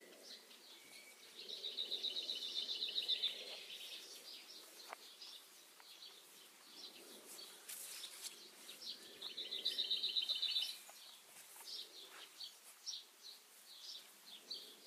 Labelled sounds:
Lesser Whitethroat (Curruca curruca)
- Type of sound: song
- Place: Ostholstein (near Ahrensbök), Schleswig-Holstein, Germany
- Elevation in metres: 40
- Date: 2015-06-12 12:27
- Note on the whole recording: Habitat: garden